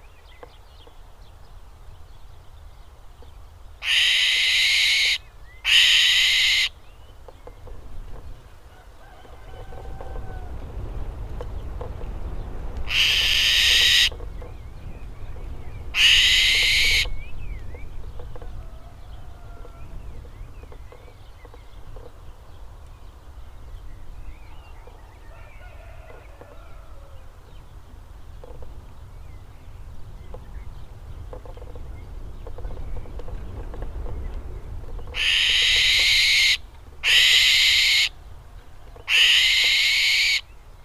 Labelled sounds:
Black-winged Kite (Elanus caeruleus)